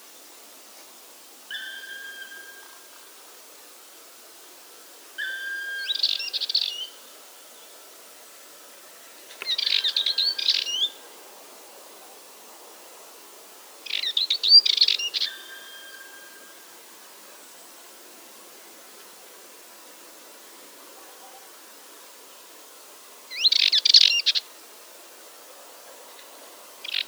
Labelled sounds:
Dartford Warbler (Curruca undata)
- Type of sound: song
- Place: Campénéac, Morbihan, Bretagne, France
- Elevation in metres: 130
- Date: 2020-11-27 13:30
- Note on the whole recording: Wildtronics + Tascam DR05